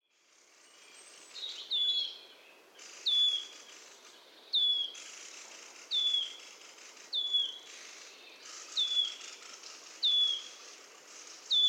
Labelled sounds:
Wood Warbler (Phylloscopus sibilatrix)
- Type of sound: call
- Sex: male
- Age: adult
- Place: Huddinge, Huddinge Municipality, Stockholms län, Sweden
- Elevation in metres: 40
- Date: 2022-05-17 20:30
- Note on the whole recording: Calling male in breeding territory